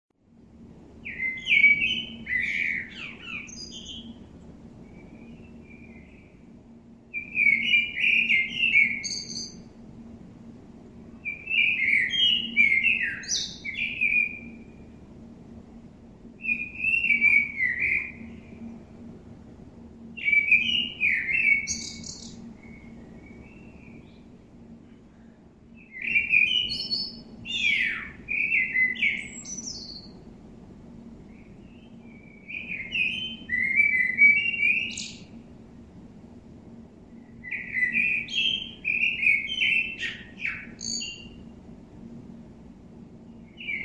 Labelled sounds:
Common Blackbird (Turdus merula)
- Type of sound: song
- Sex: male
- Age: adult
- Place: Paris, 4e Arrondissement, Île-de-France, France
- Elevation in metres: 40
- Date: 2020-03-27 05:30
- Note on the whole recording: Merle sur un toit d'immeuble ou sur une antenne. Blackbird on building roof or television aerial